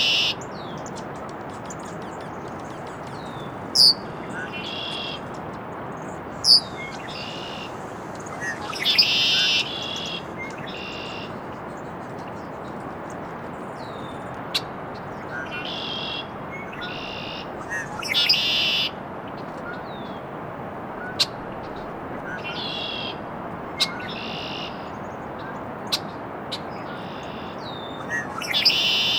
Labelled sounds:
Red-winged Blackbird (Agelaius phoeniceus)